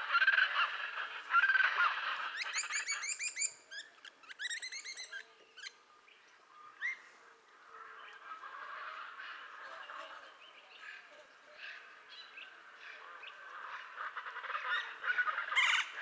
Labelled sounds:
Rufous-bellied Chachalaca (Ortalis wagleri)
- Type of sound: song